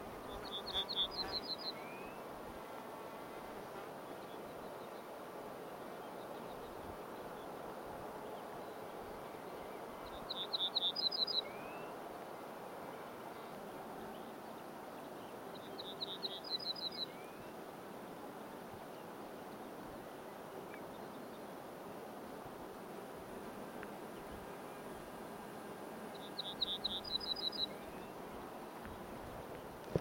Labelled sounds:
Ortolan Bunting (Emberiza hortulana)
- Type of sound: song
- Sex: male
- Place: La Salle-les-Alpes, Hautes-Alpes, Provence-Alpes-Côte d'Azur, France
- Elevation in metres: 2300
- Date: 2019-06-26 08:00